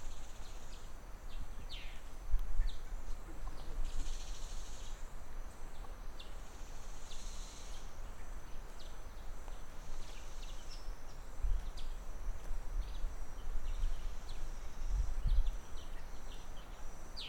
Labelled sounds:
Grey-headed Parrotbill (Psittiparus gularis)